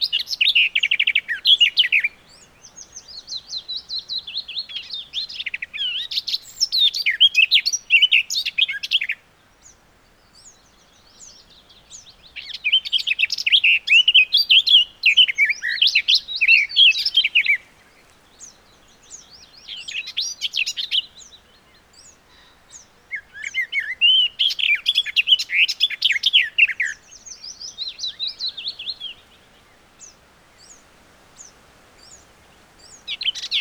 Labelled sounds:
Garden Warbler (Sylvia borin)